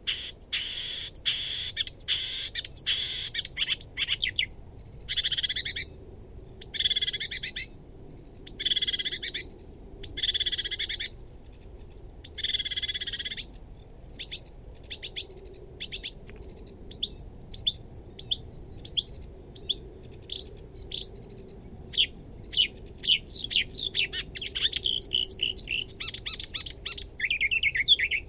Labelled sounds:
Marsh Warbler (Acrocephalus palustris)
- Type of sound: song